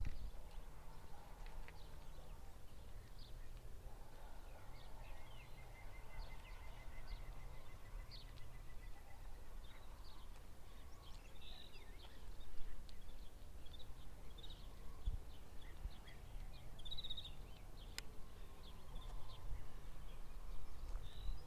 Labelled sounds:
Iberian Green Woodpecker (Picus sharpei)
- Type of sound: call
- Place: Tarragonès (near Cambrils), Tarragona, Catalunya, Spain
- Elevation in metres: 30
- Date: 2020-05-03 10:00
- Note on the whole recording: faded in the background